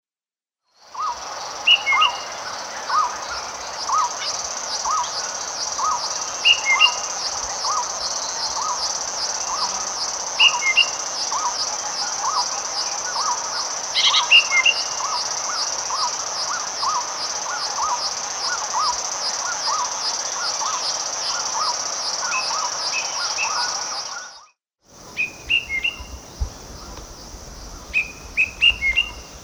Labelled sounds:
Ashy Bulbul (Hemixos flavala)
- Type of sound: call, song
- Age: adult
- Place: Mangde Chu River bridge, near Wangdinong camp, Trongsa, Bhutan
- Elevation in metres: 700
- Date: 1994-05-07 12:00
- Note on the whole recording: After initially recording the bulbuls above the river, playback brought them into an angle where I could reduce water noise and get a better recording